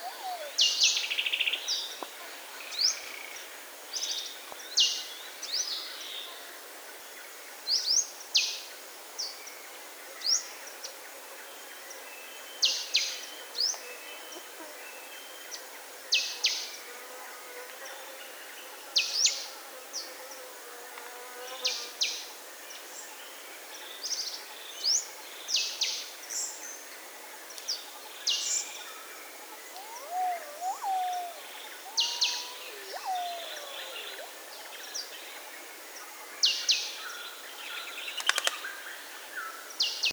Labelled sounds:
Thick-billed Green Pigeon (Treron curvirostra)
- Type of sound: song